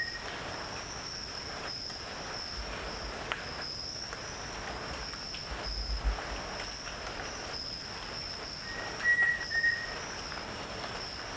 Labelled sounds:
Yellow-breasted Antpitta (Grallaria flavotincta)
- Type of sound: song